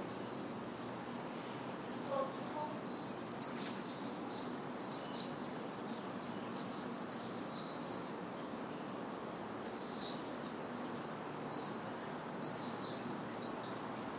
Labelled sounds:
Common Swift (Apus apus)
- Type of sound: call